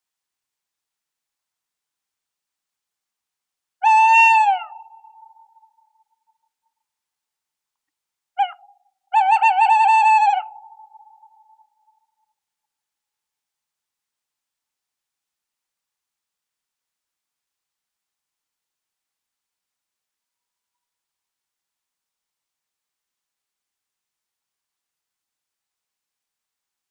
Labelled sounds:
Tawny Owl (Strix aluco)
- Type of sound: song